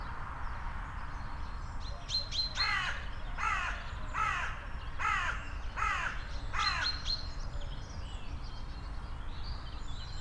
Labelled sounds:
Carrion Crow (Corvus corone)
- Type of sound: call, flight call
- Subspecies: corone
- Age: adult
- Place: Ryedale District, (near Helperthorpe), North Yorkshire, England, United Kingdom
- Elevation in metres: 80
- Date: 2020-02-14 07:12
- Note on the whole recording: Crow call ... SASS to Zoom H5 ... not filtered ... background noise ... taken from extended recording